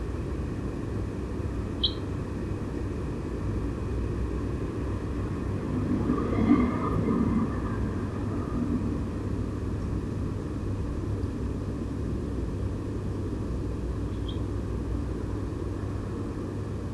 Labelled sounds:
Ortolan Bunting (Emberiza hortulana)
- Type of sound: flight call, nocturnal flight call, plik
- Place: Leno, Provincia di Brescia, Lombardia, Italy
- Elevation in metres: 70
- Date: 2023-09-10 04:30